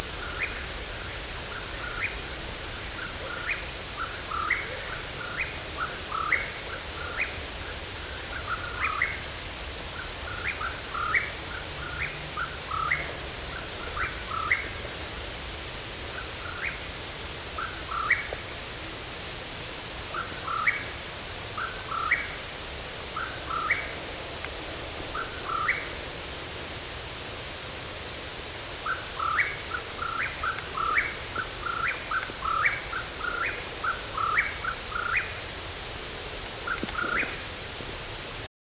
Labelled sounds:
Mexican Whip-poor-will (Antrostomus arizonae)
- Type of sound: song
- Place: Milpa Alta (near Ciudad de México), Ciudad de México, Mexico
- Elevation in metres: 2800
- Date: 2022-01-16 09:00